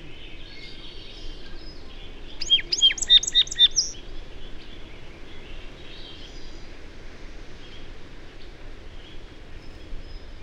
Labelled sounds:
Song Sparrow (Melospiza melodia)
- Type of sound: song